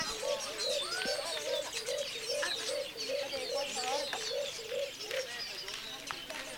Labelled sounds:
White-winged Collared Dove (Streptopelia reichenowi)
- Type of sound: call
- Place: Borena, Oromia, Ethiopia
- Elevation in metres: 750
- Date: 2019-11-02 12:30
- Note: Recorded with my ZOOM H5 Handy Recorder. High Pass Filter applied with Audacity 20 Days Ethiopian birding tour with Flamingos Tours Ethiopia. After having Dawa River we spot a White-winged Collared Dove in a tree next to the dust road on the way to Negele. We stop and I am lucky to get pictures and a sound recording